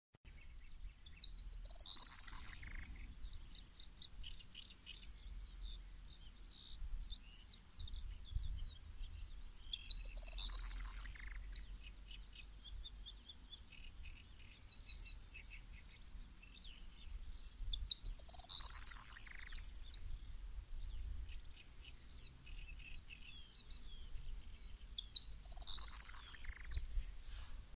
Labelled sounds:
Corn Bunting (Emberiza calandra)
- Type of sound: song
- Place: Brandenburg (near Neuzelle), Brandenburg, Germany
- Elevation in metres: 100
- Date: 2017-05-18 05:30